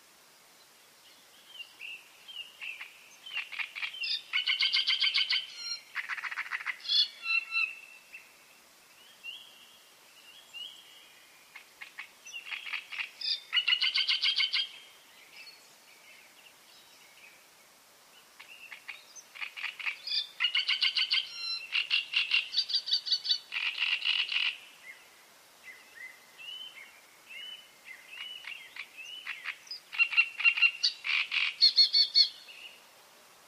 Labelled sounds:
Great Reed Warbler (Acrocephalus arundinaceus)
- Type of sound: song